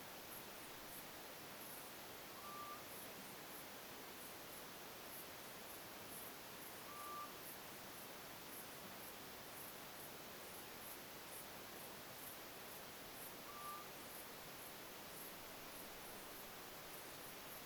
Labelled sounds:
Little Owl (Athene noctua)
- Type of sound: call